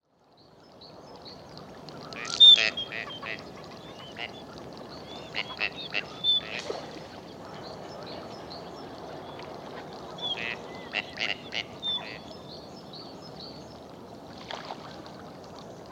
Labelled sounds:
Gadwall (Mareca strepera)
- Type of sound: call
- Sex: male
- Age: adult, juvenile
- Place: As Pozas, O Freixo, Sanxenxo, Galicia, Spain
- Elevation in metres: 0
- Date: 2023-11-23 14:00